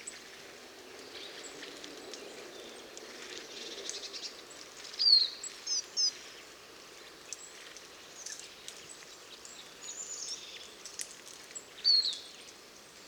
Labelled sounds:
Brambling (Fringilla montifringilla)